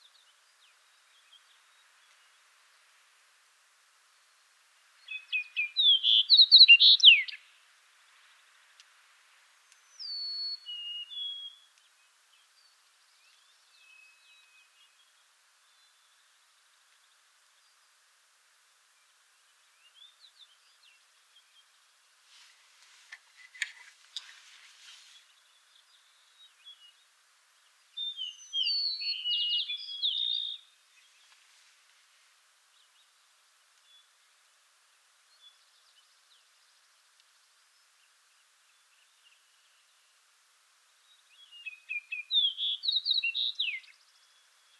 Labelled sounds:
Slate-colored Fox Sparrow (Passerella schistacea)
- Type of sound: song